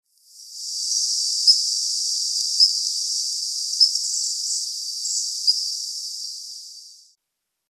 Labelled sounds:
Wedge-tailed Hillstar (Oreotrochilus adela)
- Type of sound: song
- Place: Yavi, Jujuy, Argentina